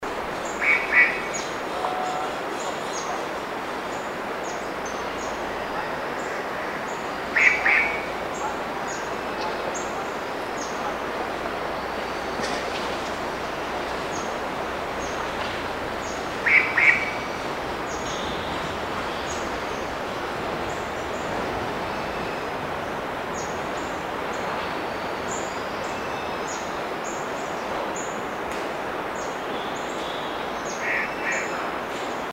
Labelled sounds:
Grey Treepie (Dendrocitta formosae)
- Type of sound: call
- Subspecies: himalayana
- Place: Jigme Dorji National Park, Tashitang, Bhutan
- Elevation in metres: 1700
- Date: 2012-11-05 10:30